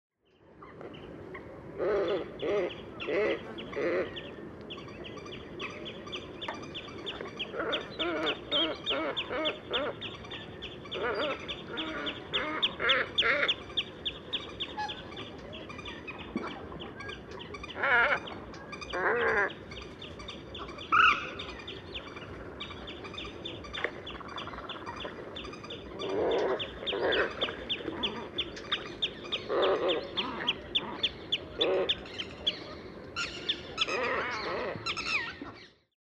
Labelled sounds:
Glossy Ibis (Plegadis falcinellus)
- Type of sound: call
- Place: Keoladeo National Park, Bharatpur, Rajasthan, India
- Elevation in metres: 170
- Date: 2019-02-19 11:00